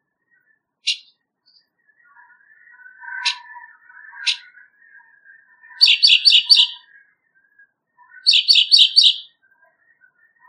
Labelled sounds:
Northern Mockingbird (Mimus polyglottos)
- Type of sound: call